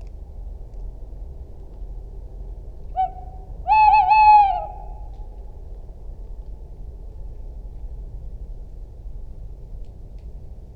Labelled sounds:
Tawny Owl (Strix aluco)
- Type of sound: song